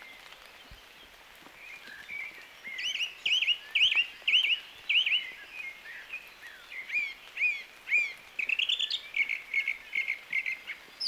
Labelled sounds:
Song Thrush (Turdus philomelos)
- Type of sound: song